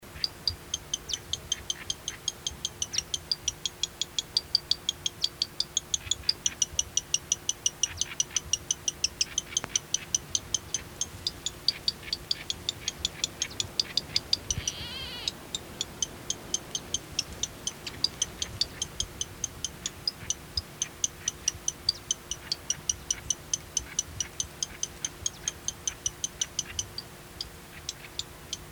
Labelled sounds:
Streak-fronted Thornbird (Phacellodomus striaticeps)
- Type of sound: call, ticking call
- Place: Salta: Finca El Candado, Argentina
- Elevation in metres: 2870
- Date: 2009-03-27 14:55